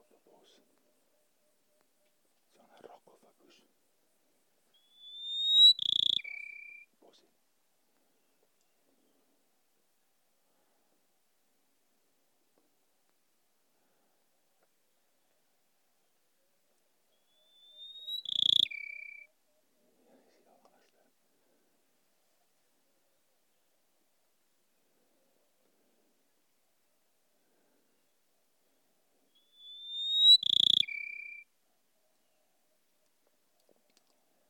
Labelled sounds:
African Rock Pipit (Anthus crenatus)
- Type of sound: also gives trilling s2a with end note (similar to other tswalu and groblershoop